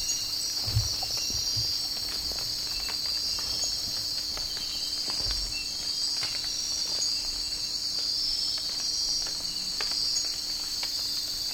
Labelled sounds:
Spectacled Owl (Pulsatrix perspicillata)